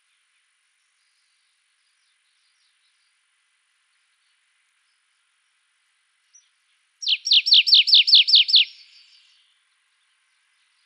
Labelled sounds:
Canyon Towhee (Melozone fusca)
- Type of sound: song